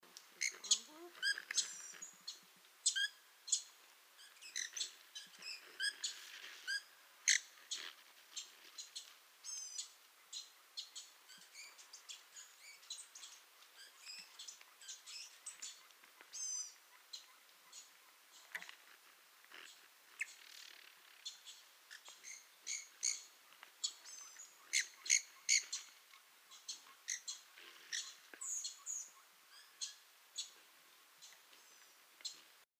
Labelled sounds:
Berylline Hummingbird (Saucerottia beryllina)
- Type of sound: call
- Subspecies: viola
- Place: Minas Nuevas, Álamos, Sonora, Mexico
- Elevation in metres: 400
- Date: 2014-12-22 08:48
- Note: Arroyo Aquamarina; wintering birds (altitudinal migrant); two birds interacting with a variety of calls, including a chirp after 0:20 plus many rasps, rattles, and high-pitched notes (e.g., 0:01 and several more times in the next five seconds)